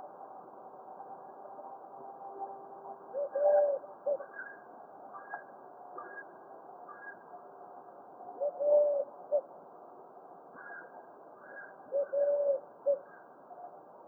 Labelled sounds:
Eurasian Collared Dove (Streptopelia decaocto)
- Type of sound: song